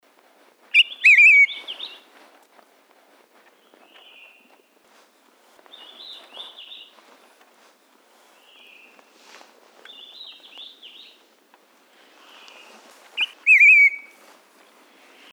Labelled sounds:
White-whiskered Laughingthrush (Trochalopteron morrisonianum)
- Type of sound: song
- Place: Dasyeushan Forest Reserve (upper section), Taiwan
- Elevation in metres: 2700
- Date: 2014-05-29 15:30